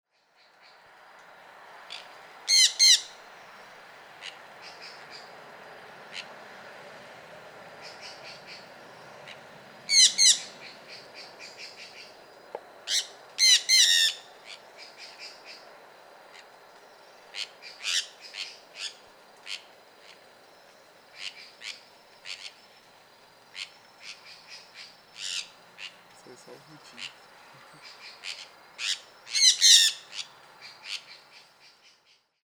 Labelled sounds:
Golden-capped Parakeet (Aratinga auricapillus)
- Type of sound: canto
- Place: RPPN Rio do Brasil, Porto Seguro-BA, Bahia, Brazil
- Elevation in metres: 70
- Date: 2017-07-04 06:55
- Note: remarks:7 indivíduos visualizados; habitat:Mata Atlântica - baixada; recorder:Sony PCM-M10; microphone:Sennheiser ME-066; volume setting:5.; weather:Nublado